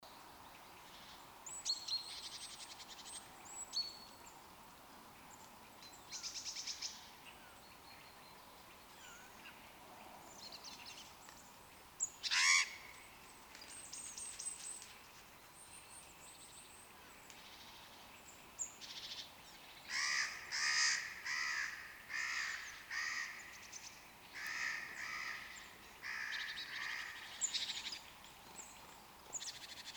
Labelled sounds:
Spotted Nutcracker (Nucifraga caryocatactes)
- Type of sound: call, flight call
- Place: Hov, Uppsala, Uppsala län, Sweden
- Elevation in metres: 30
- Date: 2017-09-30 09:30
- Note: The bird flies during the recording. The flute and the flap sounds also come from the bird full of hazelnuts in its throat!